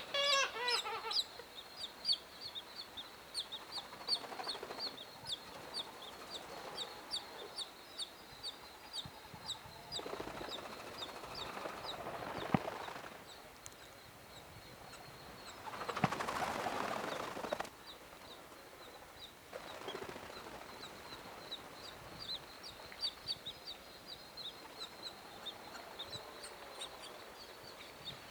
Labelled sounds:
Black-legged Kittiwake (Rissa tridactyla)